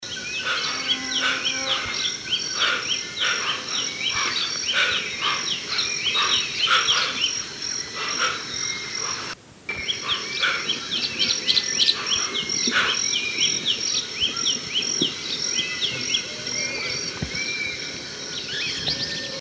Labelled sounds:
Caqueta Seedeater (Sporophila murallae)
- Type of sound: song
- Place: Sucumbíos: 'La Selva Jungle Lodge', n bank Río Napo, Ecuador
- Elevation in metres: 230
- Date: 1992-09-11